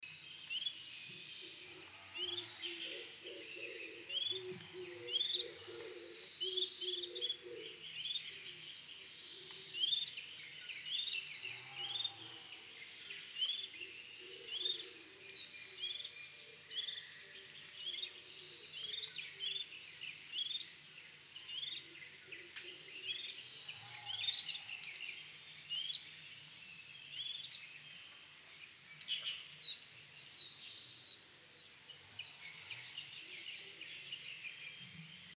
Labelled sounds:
Swinhoe's White-eye (Zosterops simplex)
- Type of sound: alarm call
- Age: adult
- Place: Dongping National Forest Park, Shanghai, Shang Hai Shi, China
- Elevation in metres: 10
- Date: 2015-05-19 12:54